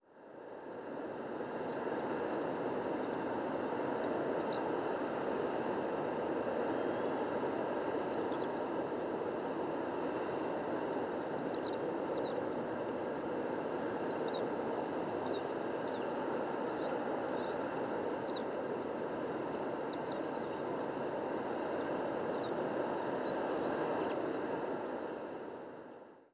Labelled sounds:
Eurasian Skylark (Alauda arvensis)
- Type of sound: call, flight call
- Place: Landsort, Nynäshamn Municipality, Stockholms län, Sweden
- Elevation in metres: 10
- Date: 2023-10-27 08:00
- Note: Calls from diurnal migrant